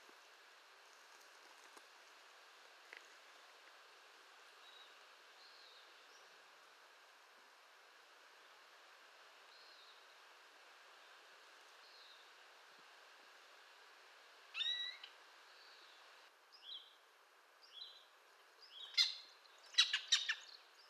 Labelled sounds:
Eared Quetzal (Euptilotis neoxenus)